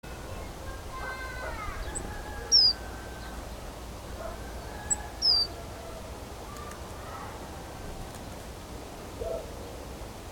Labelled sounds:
Coal Tit (Periparus ater)
- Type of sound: call
- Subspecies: ater
- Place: Pochinok-Bybyt', Komsomol'skiy Rayon, Chuvashia, Russian Federation
- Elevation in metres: 130
- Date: 2019-09-22 09:00